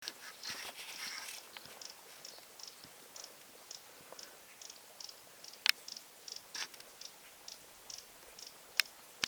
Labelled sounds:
Hume's Bush Warbler (Horornis brunnescens)
- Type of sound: call
- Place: Barsey Rhododendron Sanctuary, Sikkim, India
- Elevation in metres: 3000
- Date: 2020-03-16 10:55
- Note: Recorded in SONY ICD-PX470